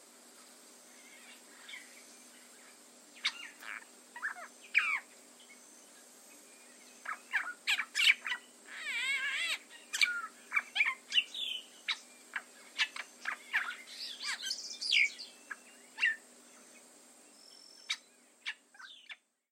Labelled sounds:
Greater Blue-eared Starling (Lamprotornis chalybaeus)
- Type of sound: song